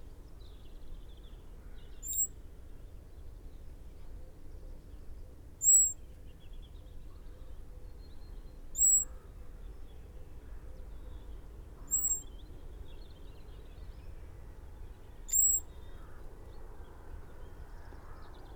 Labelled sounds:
Common Blackbird (Turdus merula)
- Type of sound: call